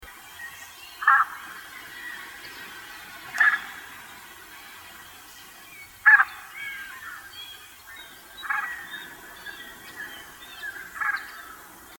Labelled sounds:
Greater White-fronted Goose (Anser albifrons)
- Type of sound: flight call
- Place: Stenboudd, Borgholm Municipality, Kalmar län, Sweden
- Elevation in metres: 0
- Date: 2020-10-11 11:01